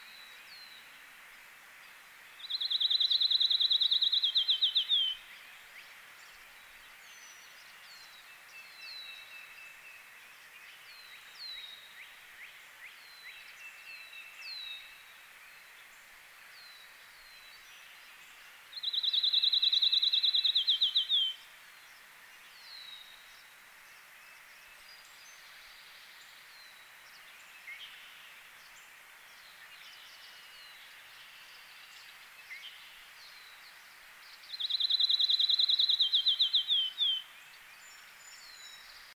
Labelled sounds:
Field Sparrow (Spizella pusilla)
- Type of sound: song